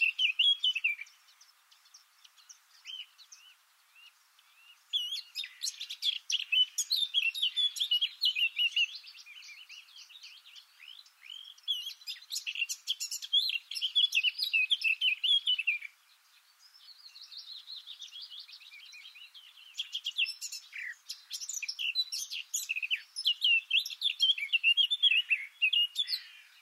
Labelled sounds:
Eurasian Blackcap (Sylvia atricapilla)
- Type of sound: song